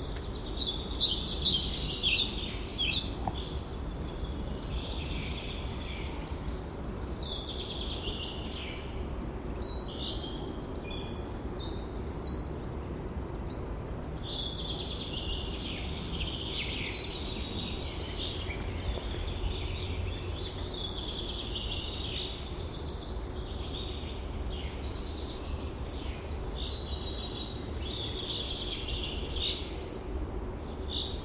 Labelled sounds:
Short-toed Treecreeper (Certhia brachydactyla)
- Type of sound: song